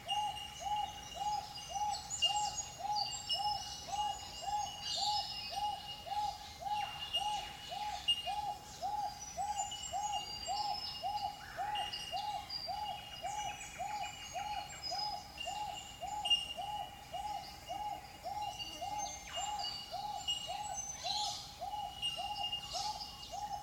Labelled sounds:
Wonga Pigeon (Leucosarcia melanoleuca)